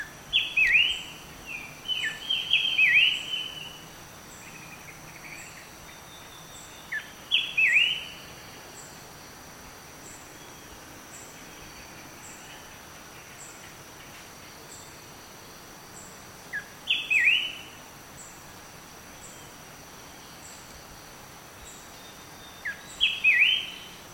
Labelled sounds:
Horsfield's Babbler (Malacocincla sepiaria)
- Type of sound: song
- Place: Carita, West Java, Indonesia
- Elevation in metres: 240
- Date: 2014-09-26 09:00